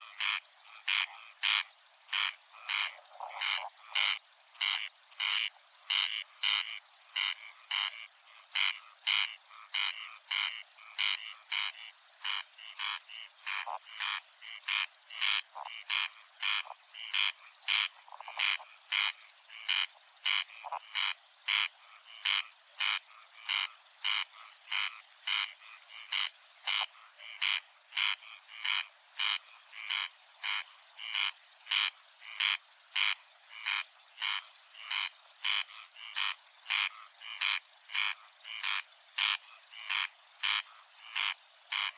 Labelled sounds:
Corn Crake (Crex crex)
- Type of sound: song
- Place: Gmina Białowieża (near Białowieża), hajnowski, podlaskie, Poland
- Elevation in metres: 170
- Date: 2016-07-20 23:00